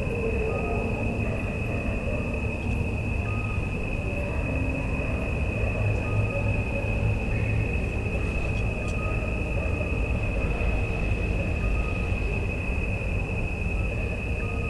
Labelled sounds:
Eurasian Scops Owl (Otus scops)
- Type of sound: song